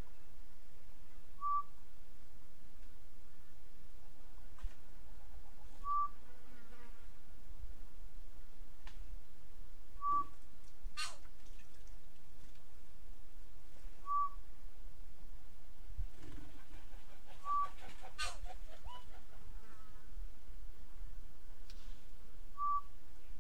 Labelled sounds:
New Zealand Bellbird (Anthornis melanura)
- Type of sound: song